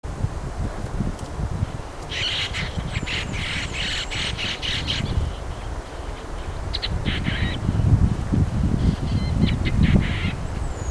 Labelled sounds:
Siberian Nuthatch (Sitta arctica)
- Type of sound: begging call, call
- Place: Momskiy Natsional'nyy Ulus, Sakha Republic, Russian Federation
- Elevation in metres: 420
- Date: 2021-06-18 09:30